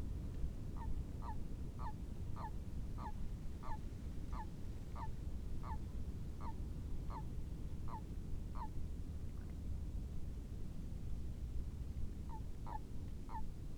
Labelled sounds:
Common Toad (Bufo bufo)
- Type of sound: advertisement call